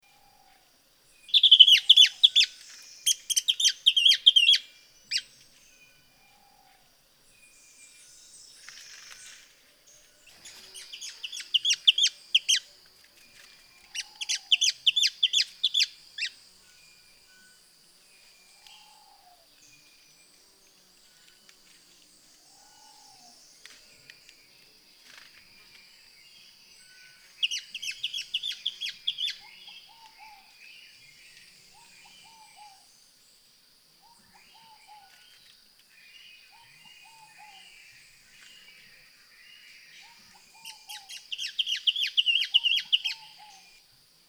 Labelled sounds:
Black-and-white Becard (Pachyramphus albogriseus)
- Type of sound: call
- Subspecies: guayaquilensis
- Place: Milpe, Pichincha, Ecuador
- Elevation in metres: 1100
- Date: 2012-08-25 09:00
- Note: calls in response to playback of XC108575 from the female of the same pair. In response to playback she flew out of the tree where the male had been singing and perched not far overhead in a medium-height tree, and flared her wings while giving these calls. The male flew out as well and was perched nearby, but was silent